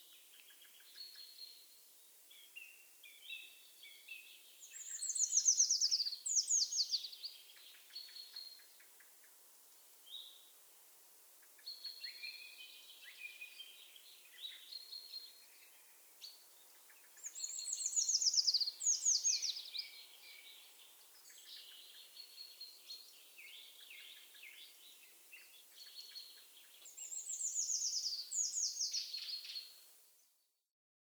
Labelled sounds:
Eurasian Treecreeper (Certhia familiaris)
- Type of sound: song